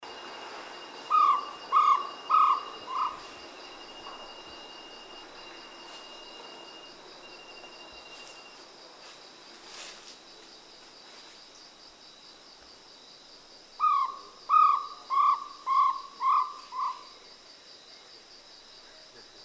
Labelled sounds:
Jungle Owlet (Glaucidium radiatum)
- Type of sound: song
- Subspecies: radiatum
- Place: Melghat Tiger Reserve, Maharashtra, India
- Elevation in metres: 650
- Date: 2015-01-23 18:14
- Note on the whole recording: Same bird as XC213140